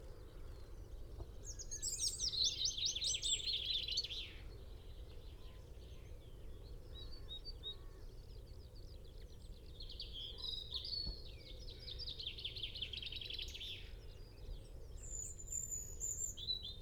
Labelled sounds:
Willow Warbler (Phylloscopus trochilus)
- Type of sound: song
- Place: Ryedale District (near Helperthorpe), North Yorkshire, England, United Kingdom
- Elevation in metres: 90
- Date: 2016-04-28 07:59
- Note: Willow warbler song ... not filtered ... parabolic ... background noise ... bird singing in field of oil seed rape